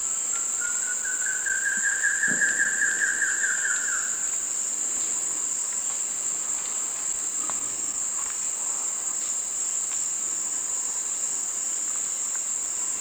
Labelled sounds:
Buff-throated Woodcreeper (Xiphorhynchus guttatus)
- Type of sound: song